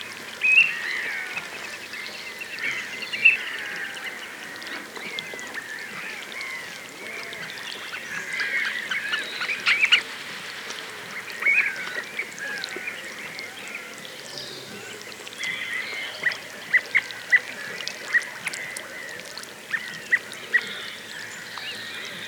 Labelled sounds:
Common Ringed Plover (Charadrius hiaticula)
- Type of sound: call, flight call, short calls
- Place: Dragey-Ronthon, Manche, Normandy, France
- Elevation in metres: 10
- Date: 2019-08-24 22:00